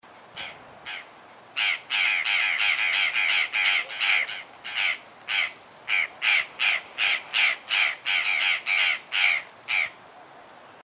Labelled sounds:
Purplish Jay (Cyanocorax cyanomelas)
- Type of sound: call
- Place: Achira, Samaipata, Santa Cruz, Bolivia
- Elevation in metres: 1570
- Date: 2021-02-18 13:30
- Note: DCB 820-7